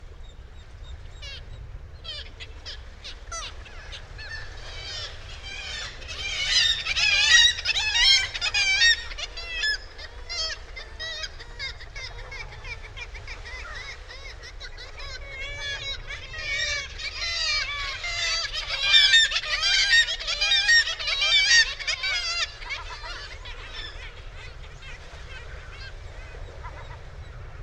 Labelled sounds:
Black-legged Kittiwake (Rissa tridactyla)
- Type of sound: call
- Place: Wicklow, County Wicklow, Ireland
- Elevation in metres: 0
- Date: 2022-05-02 3:14